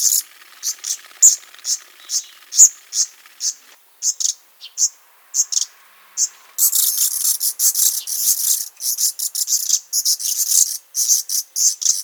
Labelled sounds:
Black Redstart (Phoenicurus ochruros)